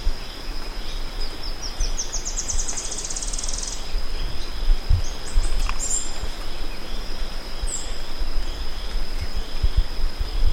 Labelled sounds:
Ash-winged Antwren (Euchrepomis spodioptila)
- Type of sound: song